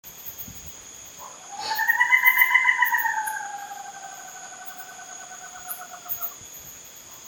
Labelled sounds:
Tropical Screech Owl (Megascops choliba)
- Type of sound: alarm call, song
- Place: Santa Rita do Novo Destino, Goiás, Chácara Jayrson, Brazil
- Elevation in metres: 500
- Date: 2018-02-06 20:04